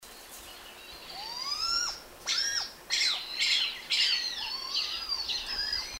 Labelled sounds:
Blood Pheasant (Ithaginis cruentus)
- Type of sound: call
- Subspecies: tibetanus
- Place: Rhododendron Garden, Thrumshingla, Bhutan
- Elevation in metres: 3700
- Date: 2012-11-16 14:00
- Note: Several birds responding to playback. At least two groups hiding in the Rhododendrons. A group of about 20 finally crossed the path in front of us on the way back up to the pass